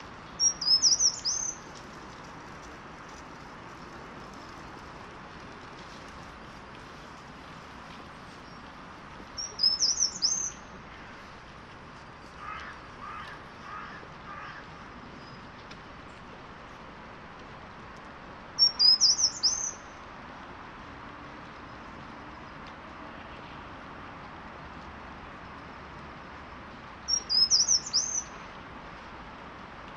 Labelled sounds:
Short-toed Treecreeper (Certhia brachydactyla)
- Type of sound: song
- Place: Torino, Italy
- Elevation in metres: 250
- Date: 2010-02-14 14:00